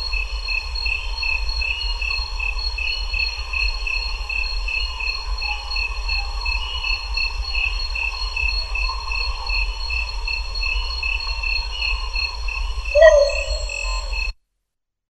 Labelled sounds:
Serendib Scops Owl (Otus thilohoffmanni)
- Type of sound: call